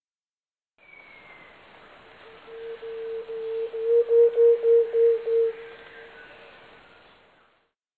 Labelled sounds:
Variegated Antpitta (Grallaria varia)
- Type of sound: song
- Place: BDFFP, Amazonas state, Brazil
- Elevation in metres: 110